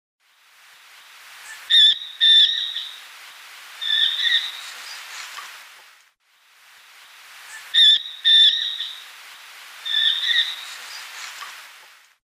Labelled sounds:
Blue-fronted Parrotlet (Touit dilectissimus)
- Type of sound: flight call
- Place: Cotopaxi: Las Palmas-La Chala, Ecuador
- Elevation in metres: 2050